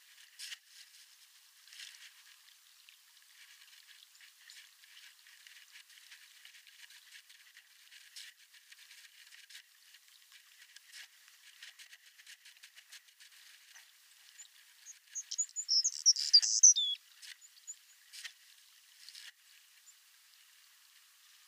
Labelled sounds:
Savannah Sparrow (Passerculus sandwichensis)
- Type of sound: song